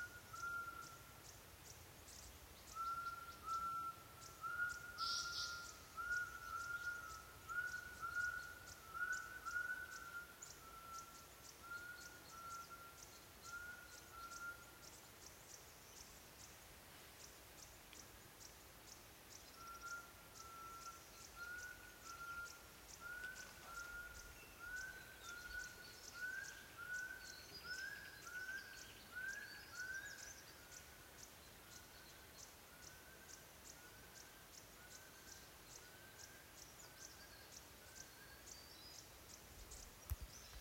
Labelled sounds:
Rufous-throated Partridge (Arborophila rufogularis)
- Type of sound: duet